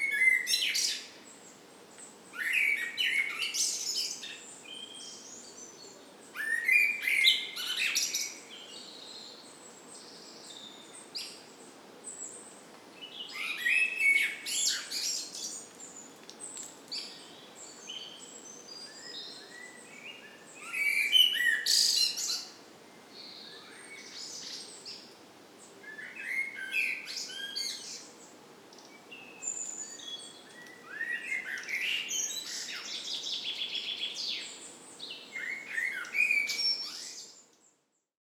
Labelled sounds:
Common Blackbird (Turdus merula)
- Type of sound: song